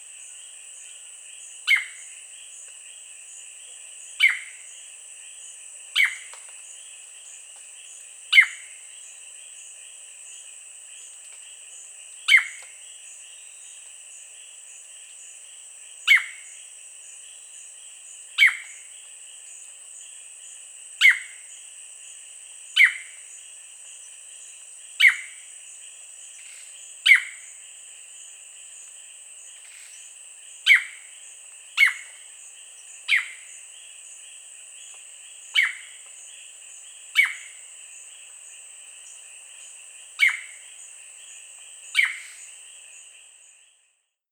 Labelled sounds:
White-shouldered Antbird (Percnostola melanoceps)
- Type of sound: call
- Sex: male
- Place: Mariscal Ramón Castilla Province, Loreto, Peru
- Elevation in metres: 80
- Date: 2018-10-04 10:00
- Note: same ind. as XC441336